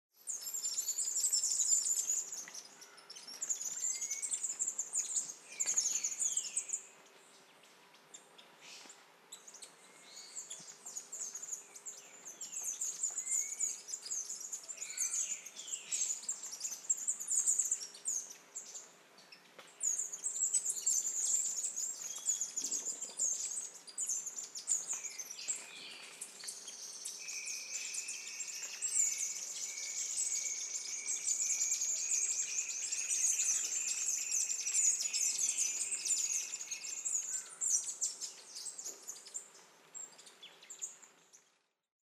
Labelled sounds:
Gilt-edged Tanager (Tangara cyanoventris)
- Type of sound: call, song
- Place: São José dos Campos, São Paulo, Brazil
- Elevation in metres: 700
- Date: 2014-07-13 10:30